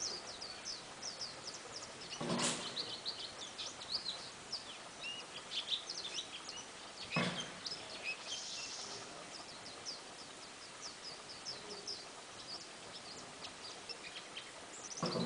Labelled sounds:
Swinhoe's White-eye (Zosterops simplex)
- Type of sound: song